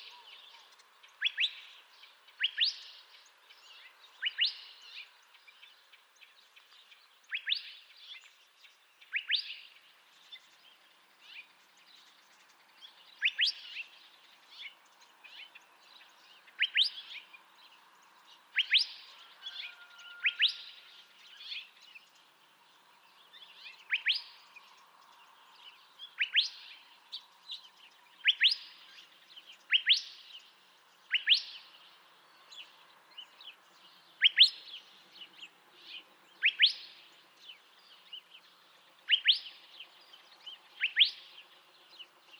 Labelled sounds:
Curve-billed Thrasher (Toxostoma curvirostre)
- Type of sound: call